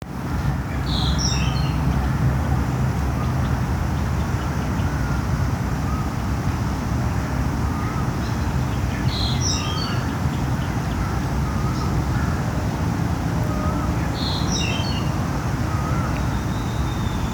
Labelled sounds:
Black-collared Starling (Gracupica nigricollis)
- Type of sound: call
- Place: Bangkok, Krung Thep Maha Nakhon, Thailand
- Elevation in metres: 10
- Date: 2018-02-03 15:30